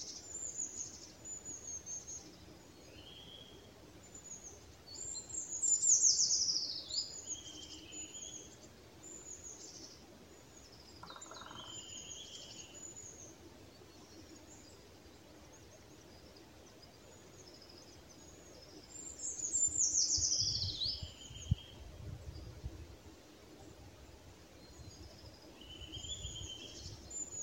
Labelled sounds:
Eurasian Treecreeper (Certhia familiaris)
- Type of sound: song